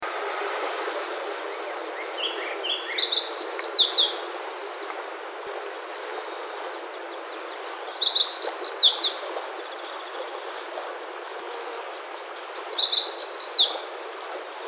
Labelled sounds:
Tristram's Bunting (Emberiza tristrami)
- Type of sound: song
- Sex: male
- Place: Bishui National Nature Reserve area (2), Heilongjiang, China
- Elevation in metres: 300
- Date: 2012-07-06 08:10
- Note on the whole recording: In tall, natural mixed woodland along the river, singing from mid canopy close to the river. Almost certainly the same male as on XC114227